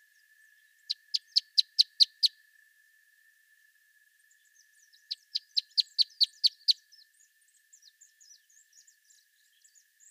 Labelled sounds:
Bolivian Earthcreeper (Tarphonomus harterti)